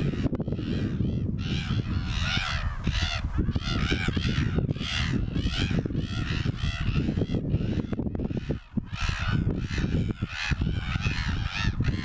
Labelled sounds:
Grey-headed Gull (Chroicocephalus cirrocephalus)
- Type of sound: call